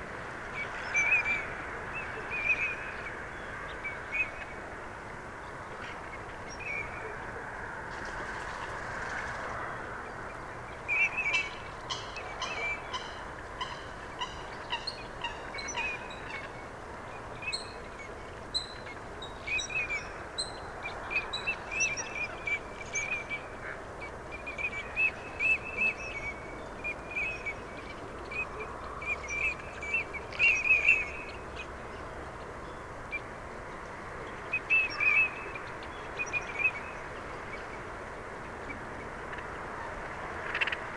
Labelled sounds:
Eurasian Teal (Anas crecca)
- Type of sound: call